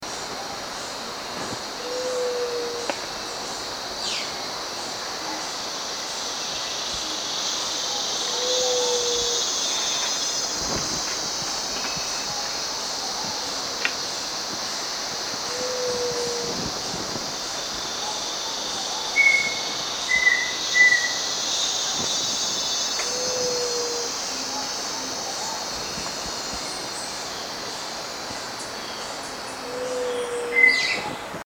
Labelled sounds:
Grey-chested Dove (Leptotila cassinii)
- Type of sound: song
- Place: Puntarenas, Costa Rica
- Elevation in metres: 260
- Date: 2019-07-26 06:30